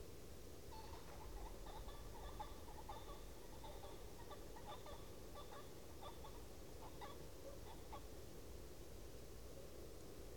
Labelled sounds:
Common Pheasant (Phasianus colchicus)
- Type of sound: call
- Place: Ireland, Cork, County Cork
- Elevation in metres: 260
- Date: 2020-06-09 02:00